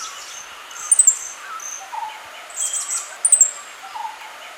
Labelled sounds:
Pale-billed Flowerpecker (Dicaeum erythrorhynchos)
- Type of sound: song
- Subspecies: ceylonense
- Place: Kalawana (near Weddagala), Ratnapura, Sabaragamuwa Province, Sri Lanka
- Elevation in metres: 280
- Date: 2007-03-05 16:00
- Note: One in small trees at Blue Magpie Lodge